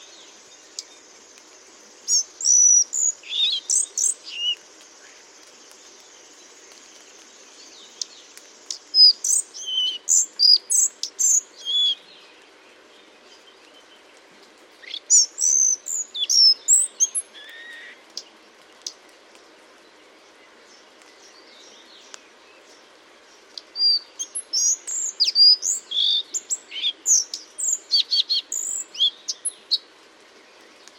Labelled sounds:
Collared Flycatcher (Ficedula albicollis)
- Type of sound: song
- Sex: male
- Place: Bialowieza primeval forest, Poland
- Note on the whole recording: Bird singing on a top of a tree